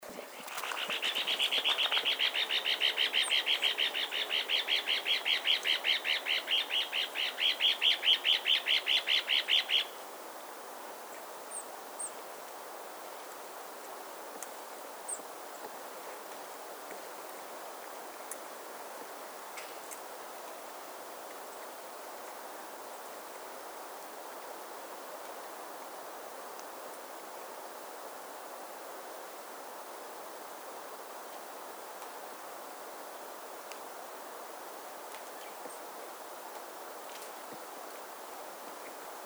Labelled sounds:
Thick-billed Miner (Geositta crassirostris)
- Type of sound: call, song
- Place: San Antonio District, Huarochirí, Lima, Peru
- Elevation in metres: 2300
- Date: 2015-07-16 10:00
- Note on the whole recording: Response to playback from a pair that were perched high on boulders on cliff over road. The singing bird waved wings over back as it sang. No exaggerated behavior noted as they mewed